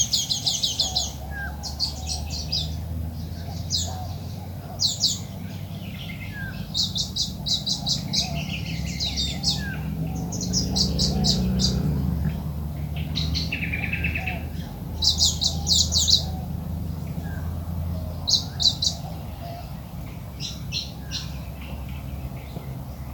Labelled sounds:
Red-headed Myzomela (Myzomela erythrocephala)
- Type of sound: song